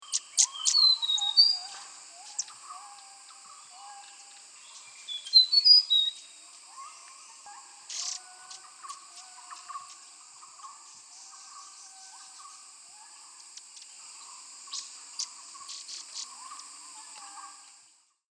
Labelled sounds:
Yellow-bellied Warbler (Abroscopus superciliaris)